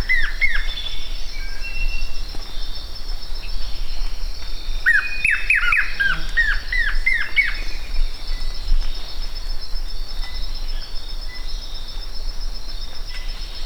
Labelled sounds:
Blackish Antbird (Cercomacroides nigrescens)